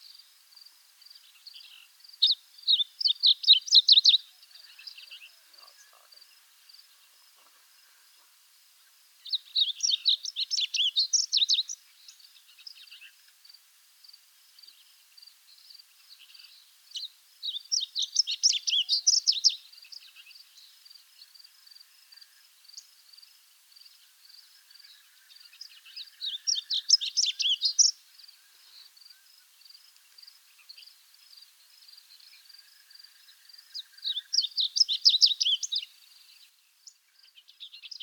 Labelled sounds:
Varied Bunting (Passerina versicolor)